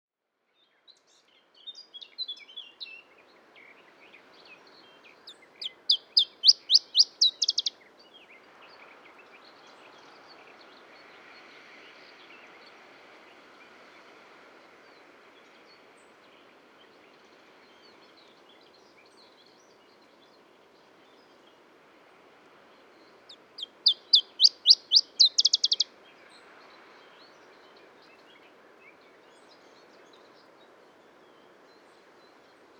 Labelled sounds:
Iberian Chiffchaff (Phylloscopus ibericus)
- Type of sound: song
- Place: Vargö, Styrsö Göteborg, Sweden
- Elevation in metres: 10
- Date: 2015-05-20 13:45